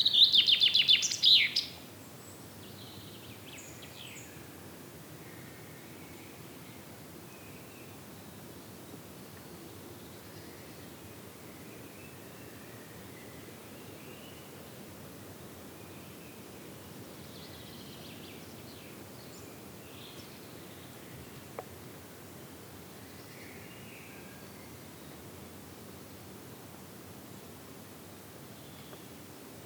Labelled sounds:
Common Chaffinch (Fringilla coelebs)